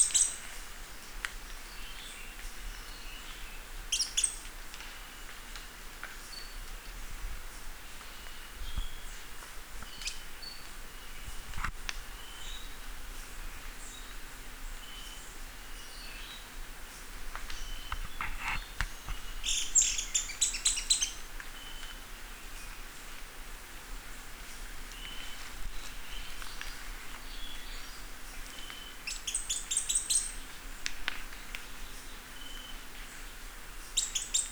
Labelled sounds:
Flavescent Flycatcher (Myiophobus flavicans)
- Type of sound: song